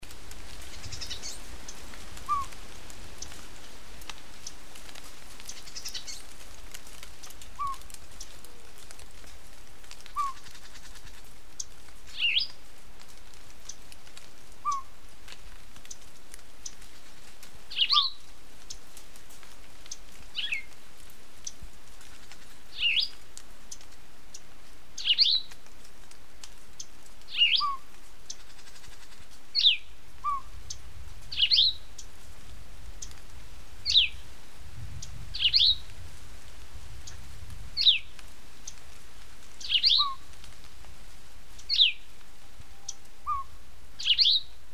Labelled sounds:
Baja Pygmy Owl (Glaucidium hoskinsii)
- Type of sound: call
- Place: near San Antonio de la Sierra, Baja Sur, Mexico
- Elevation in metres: 800
- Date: 2007-03-19 13:00
- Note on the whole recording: goat bells; GPS 23° 41.117’, 109° 56.536’